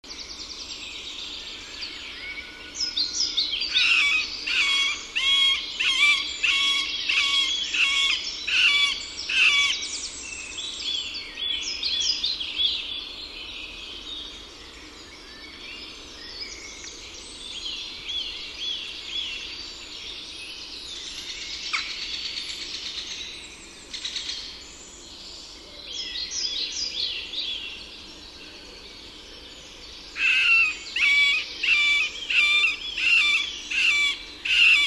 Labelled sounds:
Middle Spotted Woodpecker (Dendrocoptes medius)
- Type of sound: song, tapping for food
- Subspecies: medius
- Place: De Lutte, Losser, Overijssel, Netherlands
- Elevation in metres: 70
- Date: 2016-04-21 08:25